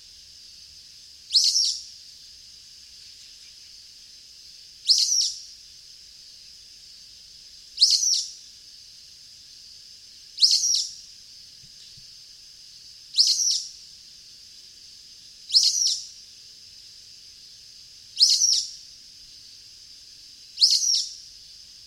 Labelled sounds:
Sulphur-bellied Flycatcher (Myiodynastes luteiventris)
- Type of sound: song